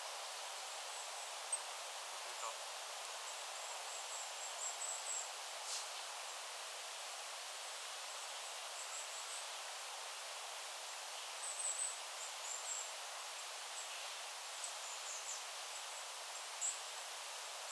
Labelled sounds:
Goldcrest (Regulus regulus)